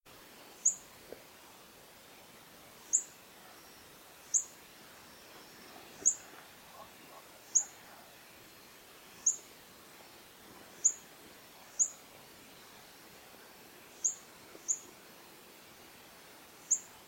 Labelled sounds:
Ashy-throated Warbler (Phylloscopus maculipennis)
- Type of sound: call
- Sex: male
- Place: Mayodia Pass, Arunachal Pradesh, India
- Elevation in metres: 2400
- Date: 2015-11-23 10:00